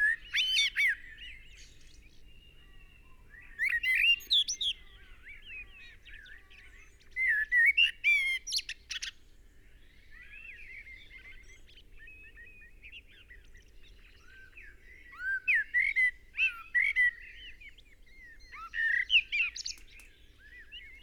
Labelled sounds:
Common Blackbird (Turdus merula)
- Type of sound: song